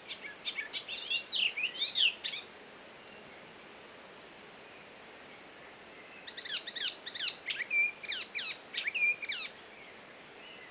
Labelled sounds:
Icterine Warbler (Hippolais icterina)
- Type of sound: song